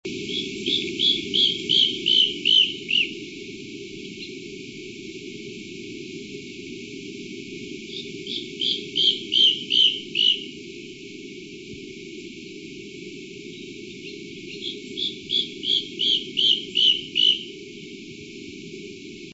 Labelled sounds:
Black-billed Scythebill (Campylorhamphus falcularius)
- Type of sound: song
- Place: Itatiaia NP, RJ, Brazil
- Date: 1997-09-08